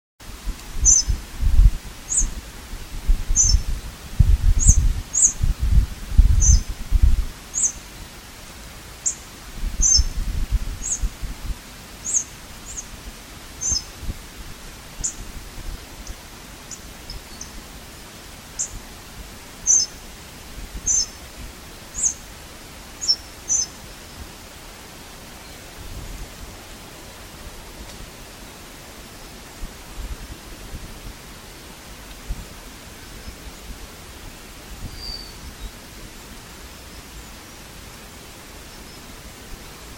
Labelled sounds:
Hawfinch (Coccothraustes coccothraustes)
- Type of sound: song
- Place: Borovata gora, Strelcha, Pazardzhik Province, Bulgaria
- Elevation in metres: 480
- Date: 2015-03-20 15:15